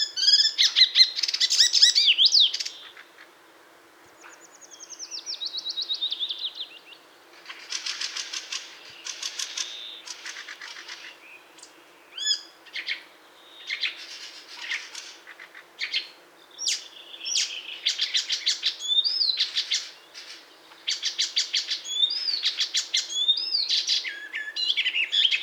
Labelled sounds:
Icterine Warbler (Hippolais icterina)
- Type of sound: song